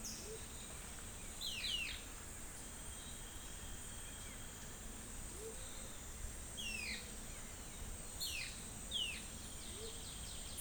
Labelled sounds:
Golden-collared Manakin (Manacus vitellinus)
- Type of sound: song